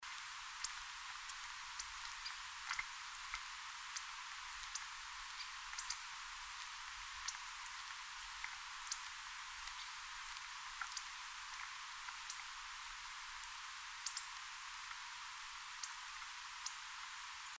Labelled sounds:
Hawfinch (Coccothraustes coccothraustes)
- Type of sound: call
- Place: Haunstetter Wald, Schwaben, Bayern, Germany
- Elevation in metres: 500
- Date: 2017-11-01 11:30